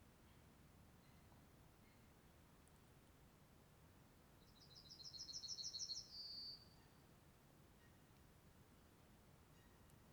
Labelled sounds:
Yellowhammer (Emberiza citrinella)
- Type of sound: song
- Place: Gmina Rydzyna (near Tarnowałąka), leszczyński, Wielkopolskie, Poland
- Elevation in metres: 90
- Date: 2021-07-25 08:20